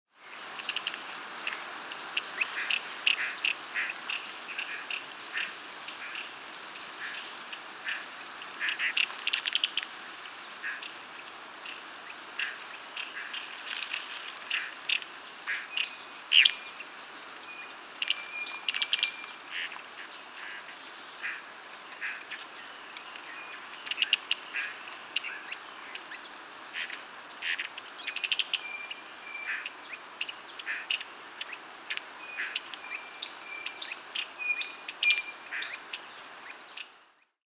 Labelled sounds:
Chinspot Batis (Batis molitor)
- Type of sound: call
- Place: Mutinondo Wilderness area, Northern Province, Zambia
- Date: 2016-09-12 09:00